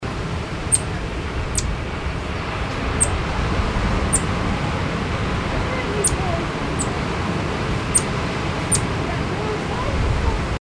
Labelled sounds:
Small Ground Finch (Geospiza fuliginosa)
- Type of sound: call
- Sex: male
- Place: Galápagos: San Cristobal: Puerto Chino, Ecuador
- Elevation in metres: 10
- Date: 2022-03-10 11:48